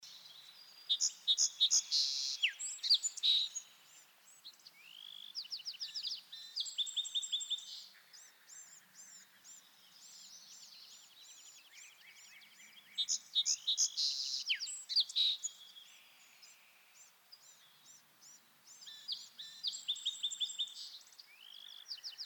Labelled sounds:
Song Sparrow (Melospiza melodia)
- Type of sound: song
- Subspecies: heermanni
- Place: Sweetwater River, SDNWR, San Diego County, United States
- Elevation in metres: 100
- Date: 2001-05-13
- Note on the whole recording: cooperi in G&M